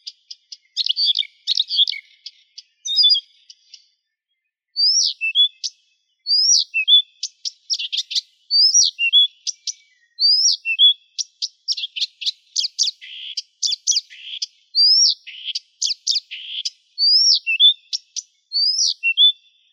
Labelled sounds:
Blyth's Reed Warbler (Acrocephalus dumetorum)
- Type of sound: song